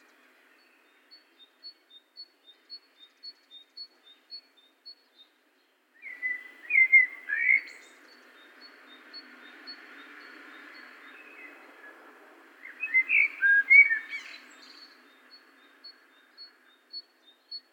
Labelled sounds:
Common Blackbird (Turdus merula)